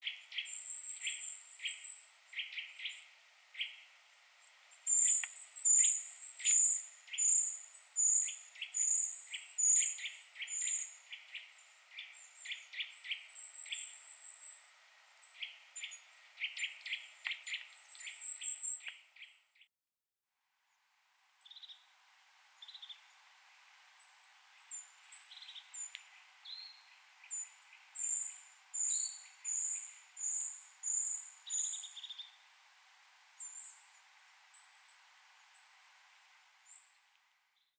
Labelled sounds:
Eurasian Treecreeper (Certhia familiaris)
- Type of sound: call
- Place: Gmina Lipowiec Kościelny (near Turza Mała), Mława County, Masovian Voivodeship, Poland
- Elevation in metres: 180
- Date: 2013-11-19 11:00
- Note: Habitat: in mixed forest. Calls of two birds